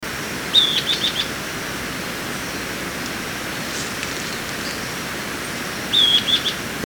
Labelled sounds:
Euler's Flycatcher (Lathrotriccus euleri)
- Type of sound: song, after play back
- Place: Guarau, Peruibe, Sao Paulo, Brazil
- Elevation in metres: 15
- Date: 2007-09-23 16:00